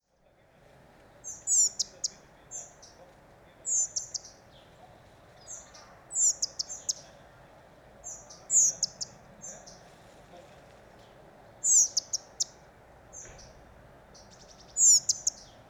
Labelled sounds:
Spotted Flycatcher (Muscicapa striata)
- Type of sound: alarm call, chatter, song
- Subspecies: striata
- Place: Rettenberg, Bavaria, Germany
- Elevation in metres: 700
- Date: 2014-07-27 15:55